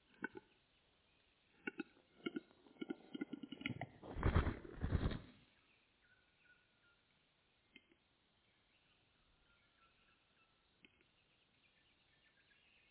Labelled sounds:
Western Capercaillie (Tetrao urogallus)
- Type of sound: song